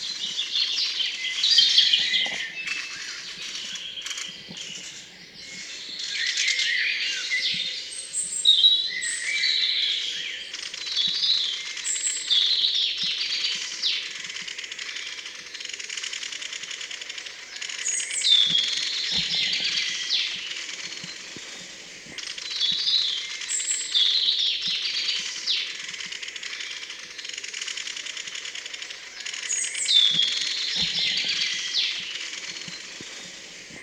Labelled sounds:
Mistle Thrush (Turdus viscivorus)
- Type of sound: alarm call